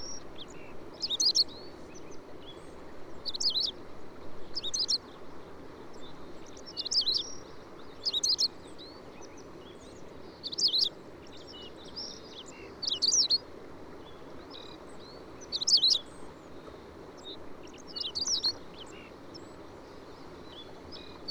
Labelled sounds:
Long-tailed Rosefinch (Carpodacus sibiricus)
- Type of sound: song